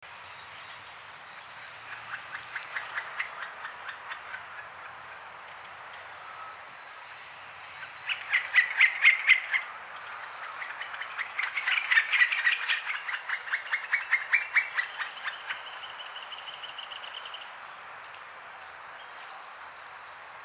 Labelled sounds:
Campo Flicker (Colaptes campestris)
- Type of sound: call
- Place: Buenos Aires, Comuna 1, Buenos Aires, Argentina
- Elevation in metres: 0
- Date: 2017-09-12 11:30